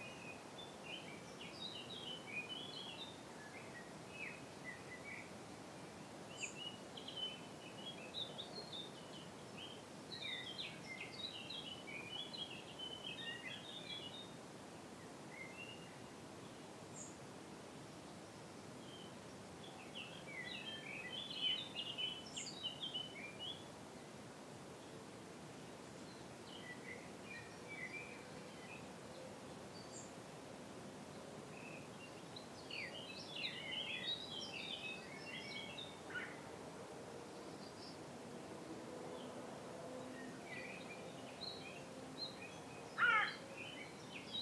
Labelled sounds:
Common Chaffinch (Fringilla coelebs)
- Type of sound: call